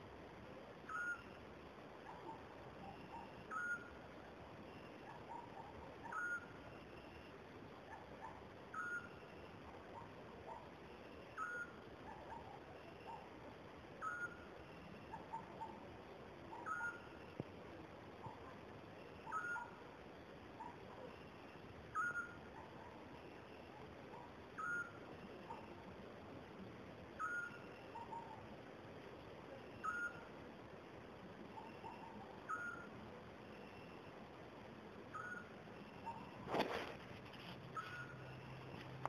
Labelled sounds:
Eurasian Scops Owl (Otus scops)
- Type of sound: call